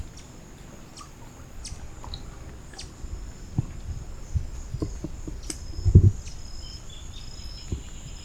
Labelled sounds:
Green-throated Mango (Anthracothorax viridigula)
- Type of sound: flight call
- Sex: female
- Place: Oriximiná, Pará, Brazil
- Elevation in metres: 20
- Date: 2017-03-07 07:30